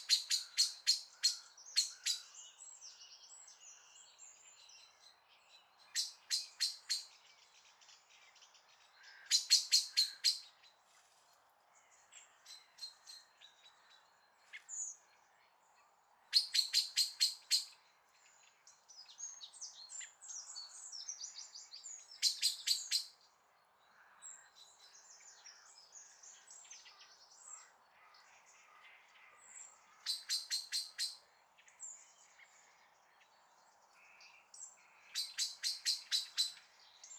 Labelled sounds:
Common Blackbird (Turdus merula)
- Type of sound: alarm call